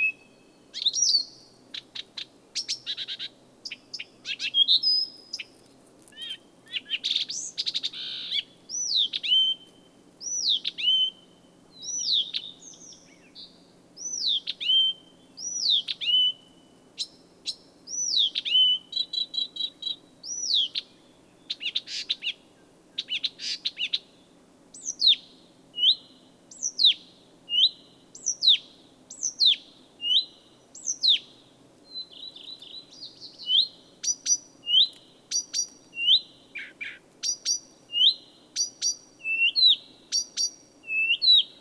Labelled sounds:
Blyth's Reed Warbler (Acrocephalus dumetorum)